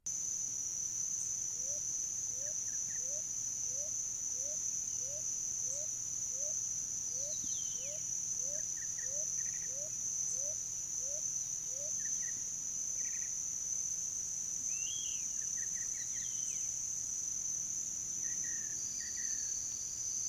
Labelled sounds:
Plain-breasted Ground Dove (Columbina minuta)
- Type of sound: song
- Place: Meta, Guamal, Hacienda Mozambique, Colombia
- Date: 1994-09-20